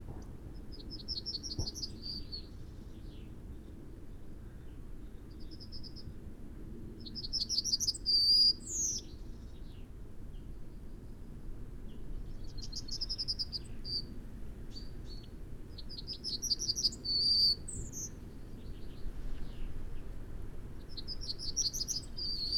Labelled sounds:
Yellowhammer (Emberiza citrinella)
- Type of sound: song
- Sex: male
- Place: Ryedale District (near Helperthorpe), North Yorkshire, England, United Kingdom
- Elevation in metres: 80
- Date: 2014-02-26 08:15